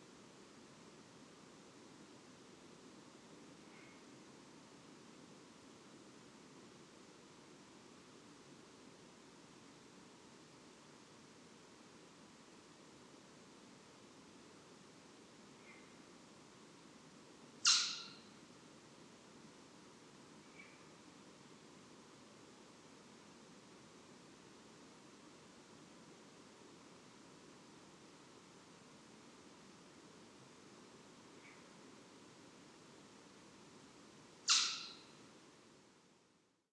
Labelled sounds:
Boreal Owl (Aegolius funereus)
- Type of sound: call